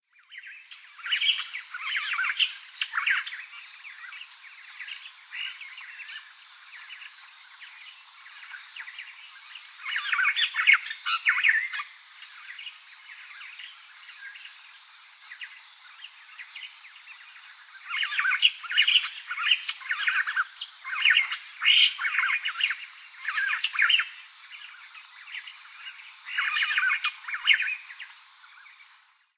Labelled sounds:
Cape Starling (Lamprotornis nitens)
- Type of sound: song
- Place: Port Alfred, Eastern Cape, South Africa
- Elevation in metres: 0
- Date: 2016-11-26 03:46
- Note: Bird singing in the early hours of the morning - still dark